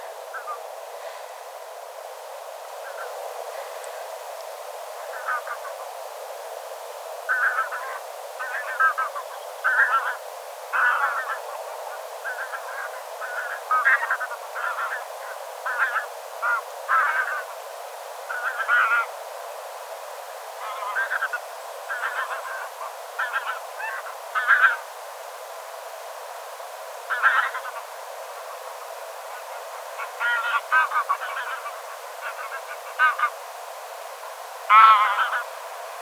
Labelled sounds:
Greylag Goose (Anser anser)
- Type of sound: flight call
- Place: Forêt de Fontainebleau (near Fontainebleau), Seine-et-Marne, Île-de-France, France
- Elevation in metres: 150
- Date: 2009-12-01 16:00